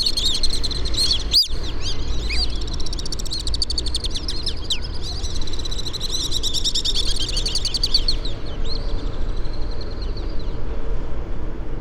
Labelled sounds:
Alpine Swift (Tachymarptis melba)